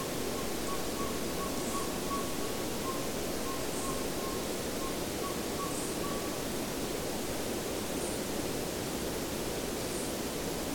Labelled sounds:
Northern Saw-whet Owl (Aegolius acadicus)